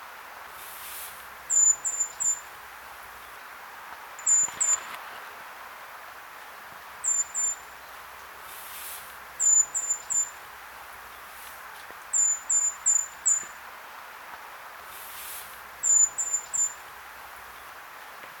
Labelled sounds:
Brown Creeper (Certhia americana)
- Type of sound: call
- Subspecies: occidentalis
- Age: adult
- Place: Vancouver Island (near Victoria), Capital, British Columbia, Canada
- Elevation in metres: 10
- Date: 2021-09-14 17:00
- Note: Vocalizations from single individual with varying number within each set of calls